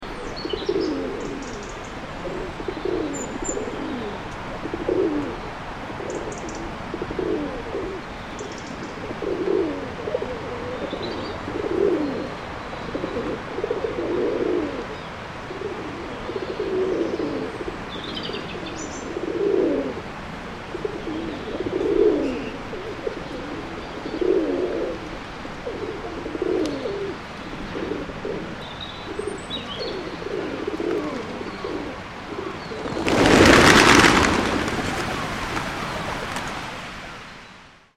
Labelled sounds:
Rock Dove (Columba livia)
- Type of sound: song
- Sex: female, male
- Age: adult
- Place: Parque da música, Lagoa do auditorio, Santiago, Galicia, Spain
- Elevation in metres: 240
- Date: 2022-01-06 10:00
- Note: Columba livia f. doméstica .A group on the ground eating Liquidambar seeds take to flying out. Hpf 200